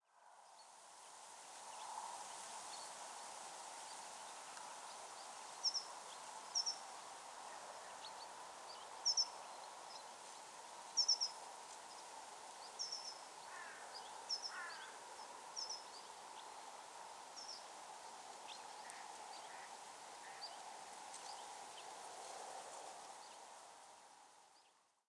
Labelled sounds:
Dunnock (Prunella modularis)
- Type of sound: call
- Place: Robertsfors Ö, Robertsfors Municipality, Västerbottens län, Sweden
- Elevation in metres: 0
- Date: 2023-09-13 06:00